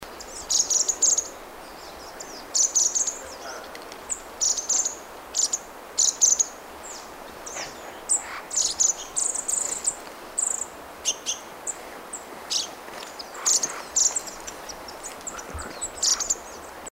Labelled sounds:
Grey Crested Tit (Lophophanes dichrous)
- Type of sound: call
- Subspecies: dichrous
- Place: Road to Chele La, Bhutan
- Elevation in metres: 2800
- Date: 2012-11-04 14:00
- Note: One of three birds seen here in a mixed flock with Rufous-vented and Coal Tits